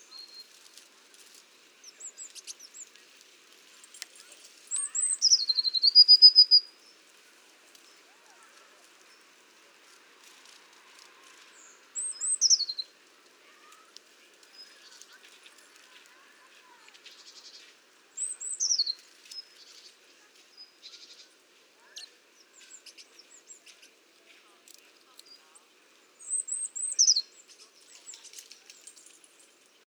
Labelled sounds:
Eurasian Blue Tit (Cyanistes caeruleus)
- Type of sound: song